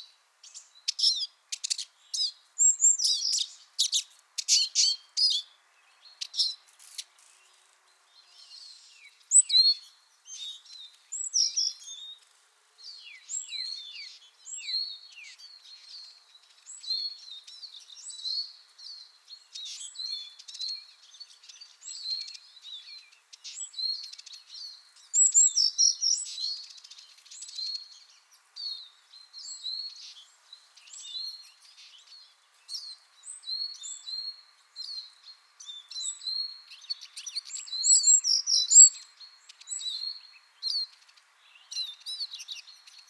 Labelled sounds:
Eurasian Siskin (Spinus spinus)
- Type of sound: song